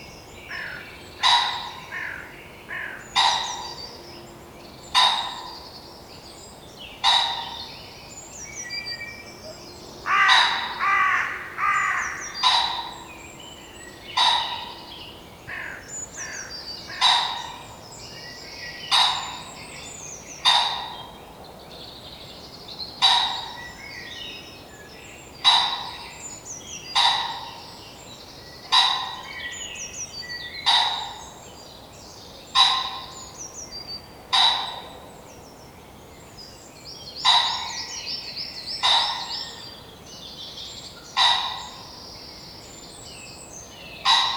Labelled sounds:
Common Pheasant (Phasianus colchicus)
- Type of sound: call